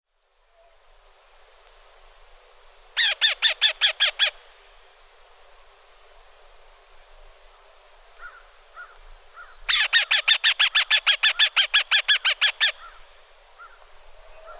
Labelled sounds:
Northern Harrier (Circus hudsonius)
- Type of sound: call
- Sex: female
- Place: Ile-aux-Grues, Montmagny, Québec, Canada
- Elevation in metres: 0
- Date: 2012-07-04 05:30
- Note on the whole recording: One adult female calling and flying in circles overhead